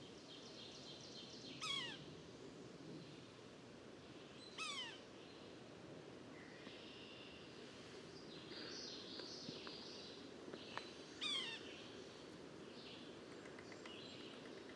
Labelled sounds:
Yellow-bellied Sapsucker (Sphyrapicus varius)